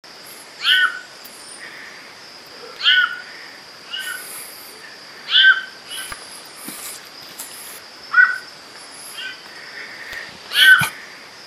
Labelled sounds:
White-necked Thrush (Turdus albicollis)
- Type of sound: song
- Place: Trilha dos Tucanos, Tapirai, São Paulo, Brazil
- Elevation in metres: 750
- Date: 2018-09-08 17:51